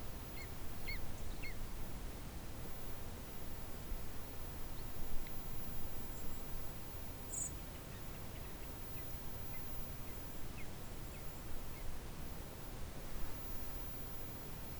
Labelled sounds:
Lesser Spotted Eagle (Clanga pomarina)
- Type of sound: begging call
- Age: juvenile
- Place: Sâncraiu, Sancraiu, Cluj County, Romania
- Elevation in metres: 550
- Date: 2014-08-27 05:49
- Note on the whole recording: Not modified. No exact location, on a wooden post near a hedge next to Kalotaszentkirály / Sancraiu